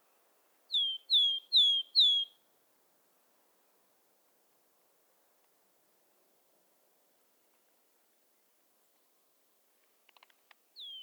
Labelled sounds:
Willow Tit (Poecile montanus)